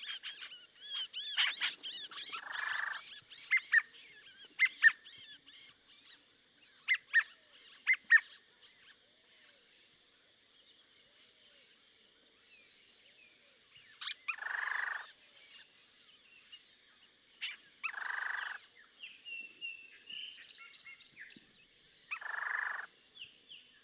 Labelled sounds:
Yellow-rumped Cacique (Cacicus cela)